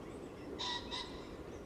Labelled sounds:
Common Pheasant (Phasianus colchicus)
- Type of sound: song
- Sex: male
- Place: Carolles, Manche, Normandie, France
- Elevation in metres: 40
- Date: 2021-06-15 12:00